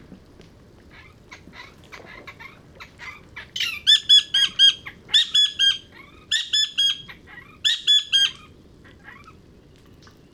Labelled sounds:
Collared Kingfisher (Todiramphus chloris)
- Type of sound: call
- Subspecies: kalbaensis
- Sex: male
- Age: adult
- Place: Khorr Kalba, Sharjah, United Arab Emirates
- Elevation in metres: 0
- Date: 2022-10-27 15:00